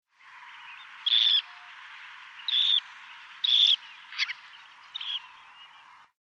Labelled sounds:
Dunlin (Calidris alpina)
- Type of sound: call
- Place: Lauwersmeer, Friesland, Netherlands
- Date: 2007-05-18 08:35